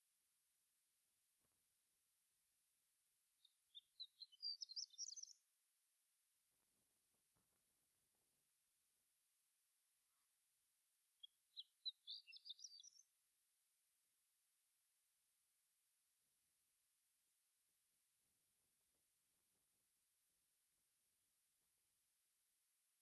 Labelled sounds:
Horned Lark (Eremophila alpestris)
- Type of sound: song